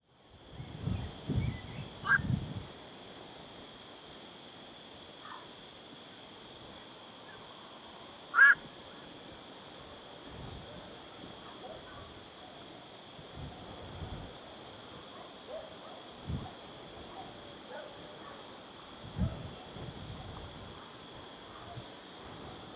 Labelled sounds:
Black-crowned Night Heron (Nycticorax nycticorax)
- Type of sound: nocturnal flight call
- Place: Hoya de Huesca/Plana de Uesca (near Montmesa), Huesca, Aragón, Spain
- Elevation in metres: 420
- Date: 2021-03-28 20:00